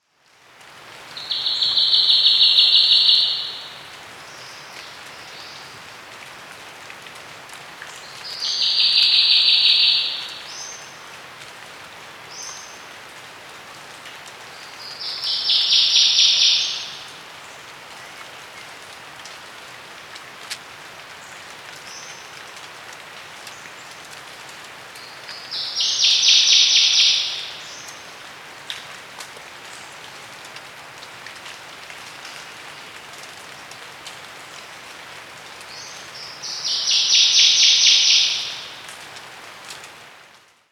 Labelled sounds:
Rufous Scrubbird (Atrichornis rufescens)
- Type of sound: song
- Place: Werrikimbe National Park, Australia
- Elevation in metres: 1100
- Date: 2016-07-18 07:00
- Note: Typical song phrases